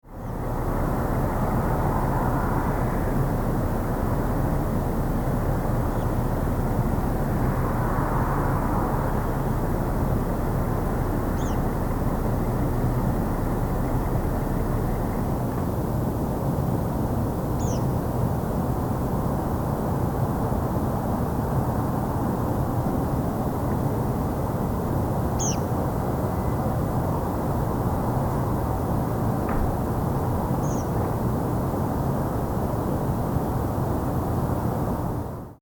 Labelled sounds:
Tree Pipit (Anthus trivialis)
- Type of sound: flight call, nocturnal flight call
- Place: Pihlajamäki, Helsinki, Uusimaa, Finland
- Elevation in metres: 40
- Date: 2019-09-26 01:36